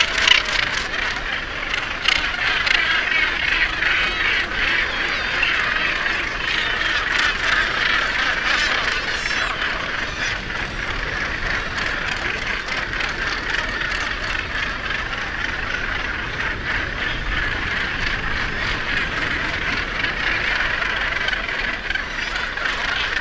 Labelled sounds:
Northern Gannet (Morus bassanus)